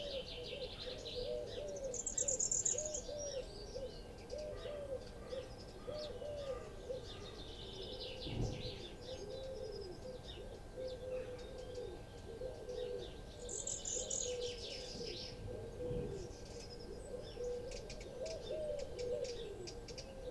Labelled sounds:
Eurasian Wren (Troglodytes troglodytes)
- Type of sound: call, song
- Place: Ryedale District (near Helperthorpe), North Yorkshire, England, United Kingdom
- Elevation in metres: 80
- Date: 2017-03-20 05:55
- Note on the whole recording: Wren calls and song ... not filtered ... Olympus LS 11 integral mics ... background noise